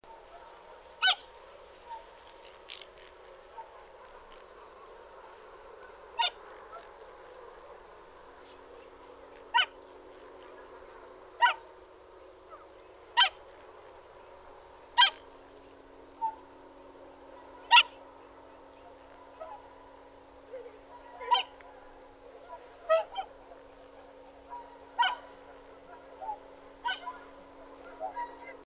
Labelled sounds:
Whooper Swan (Cygnus cygnus)
- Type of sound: flight call
- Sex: female
- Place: Gmina Zatory (near Burlaki), pułtuski, mazowieckie, Poland
- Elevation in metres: 70
- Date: 2014-02-21 16:30
- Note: Probably female in the pair